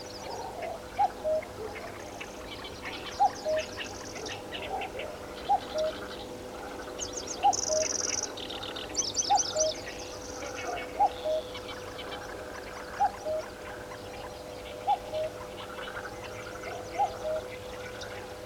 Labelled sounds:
Pallas's Grasshopper Warbler (Helopsaltes certhiola)
- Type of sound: song